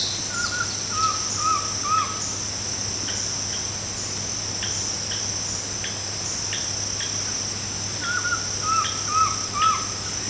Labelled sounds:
Collared Trogon (Trogon collaris)
- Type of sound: call
- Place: Cocha Cashu Biological Station, Manu National Park, Peru
- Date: 2001-08-17
- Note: two bursts of calling. Habitat: Evergreen lowland forest, Flood plain forest. Ref: CC3A112